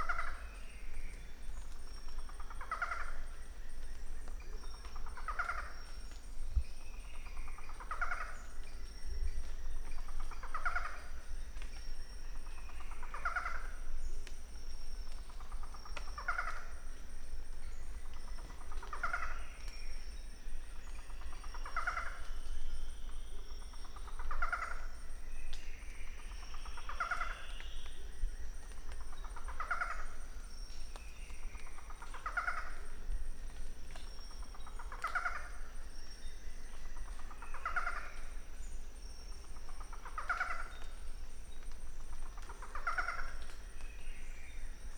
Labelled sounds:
Barred Forest Falcon (Micrastur ruficollis)
- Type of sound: song